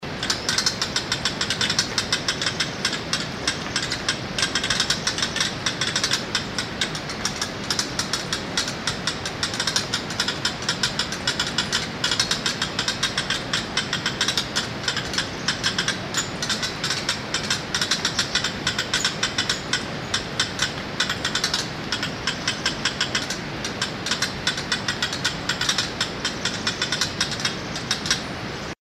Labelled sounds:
Toucan Barbet (Semnornis ramphastinus)
- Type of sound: call
- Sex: female, male
- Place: Pichincha: Amagusa, Mashpi, Ecuador
- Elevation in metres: 1240
- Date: 2021-04-23 07:34